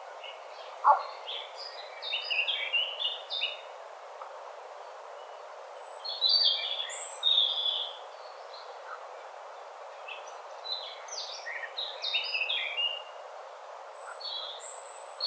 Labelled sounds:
European Robin (Erithacus rubecula)
- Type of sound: song